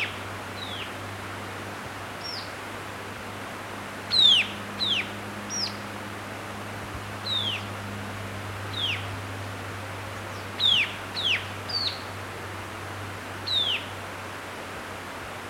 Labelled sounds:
White-capped Tanager (Sericossypha albocristata)
- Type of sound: call